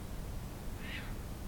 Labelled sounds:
Caspian Tern (Hydroprogne caspia)
- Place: Lübben, Kreis LDS, Germany
- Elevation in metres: 50
- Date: 2022-09-13 03:41